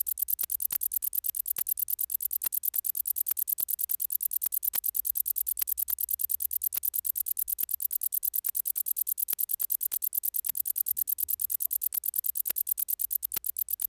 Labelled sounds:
Wartbiter (Decticus verrucivorus)
- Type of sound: calling song